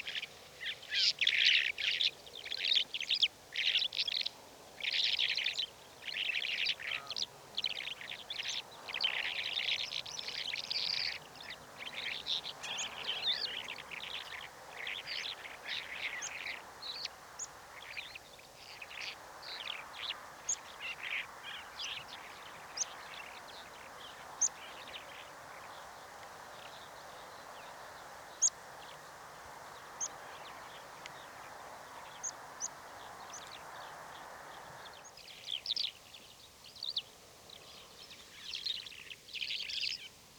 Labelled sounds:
Calandra Lark (Melanocorypha calandra)